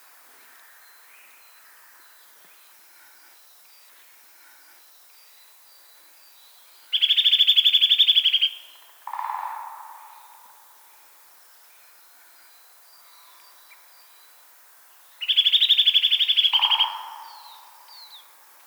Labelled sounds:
Eurasian Nuthatch (Sitta europaea)
- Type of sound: song